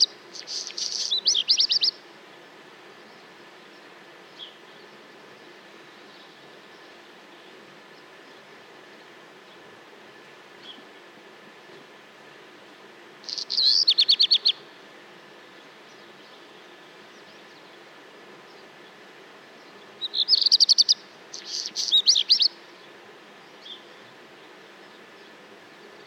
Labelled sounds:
Common Redstart (Phoenicurus phoenicurus)
- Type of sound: song